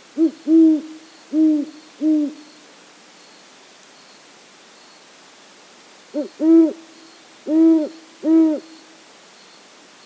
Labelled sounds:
Great Horned Owl (Bubo virginianus)
- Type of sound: song